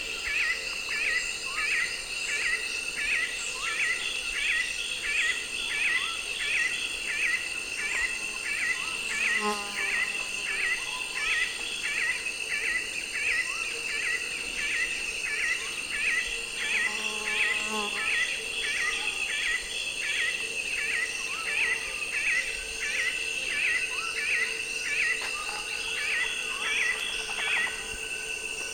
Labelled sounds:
Yellow-browed Camaroptera (Camaroptera superciliaris)
- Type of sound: call
- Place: Bobiri Butterfly Reserve, Ghana
- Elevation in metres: 220
- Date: 2018-02-12 09:00